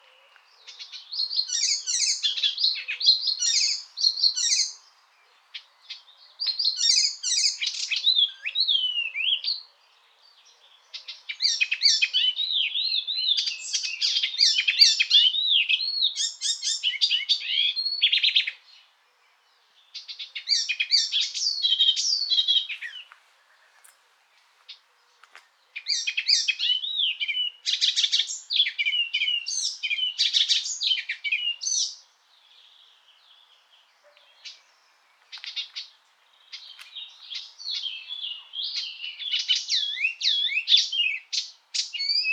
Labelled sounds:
Icterine Warbler (Hippolais icterina)
- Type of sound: song
- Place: Arrondissement de Dunkerque (near Looberghe), Nord, Hauts-de-France, France
- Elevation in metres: 0
- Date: 2021-07-10 21:00